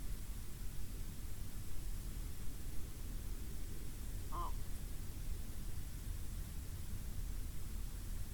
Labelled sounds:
Eurasian Bittern (Botaurus stellaris)
- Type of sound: flight call, nocturnal flight call
- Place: Filey, North Yorkshire, England, United Kingdom
- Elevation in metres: 40
- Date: 2020-07-23 02:25